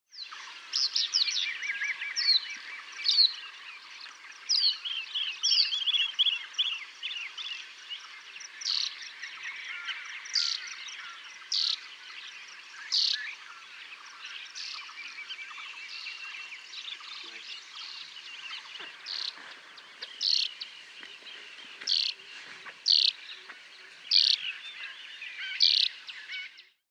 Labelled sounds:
Sand Lark (Alaudala raytal)
- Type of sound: call
- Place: River side, Nameri National Park, Assam, India
- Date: 2018-04-07 08:00